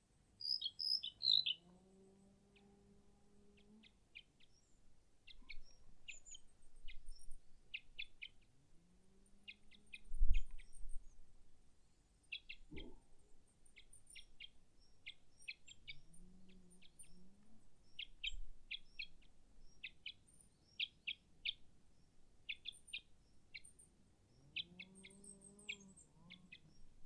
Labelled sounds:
Red Crossbill (Loxia curvirostra)